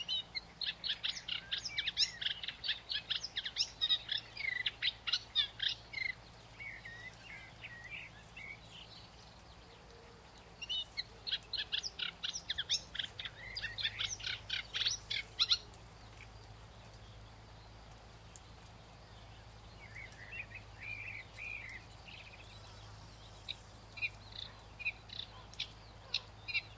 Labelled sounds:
Eurasian Reed Warbler (Acrocephalus scirpaceus)
- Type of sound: song